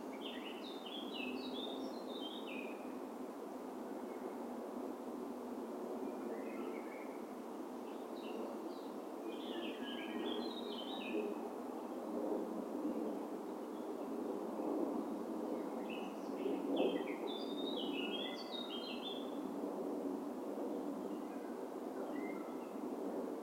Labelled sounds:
Eurasian Blackcap (Sylvia atricapilla)
- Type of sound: song